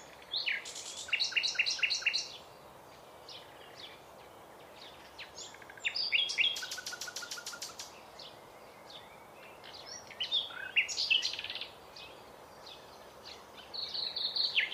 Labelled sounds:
Common Nightingale (Luscinia megarhynchos)
- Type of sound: song